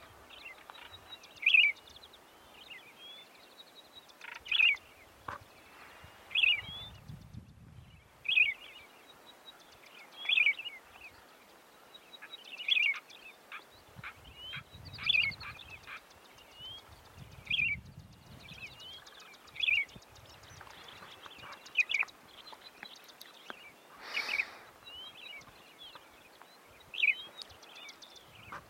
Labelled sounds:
Eastern Clapper Lark (Mirafra fasciolata)
- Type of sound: call